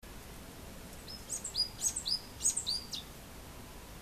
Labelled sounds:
Blue-and-yellow Tanager (Rauenia bonariensis)
- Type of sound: song
- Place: Provincia de Cañar, Ecuador
- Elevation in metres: 2600
- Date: 2015-06-12 07:00